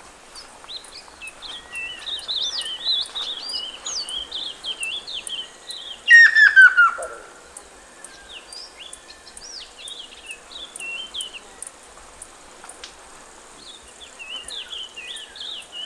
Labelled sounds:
Giant Coua (Coua gigas)
- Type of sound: song